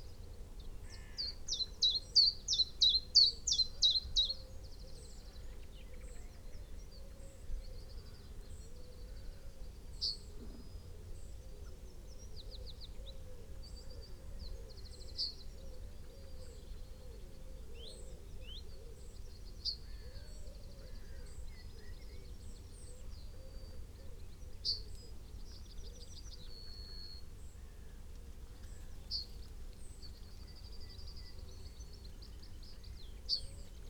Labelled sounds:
Common Chiffchaff (Phylloscopus collybita)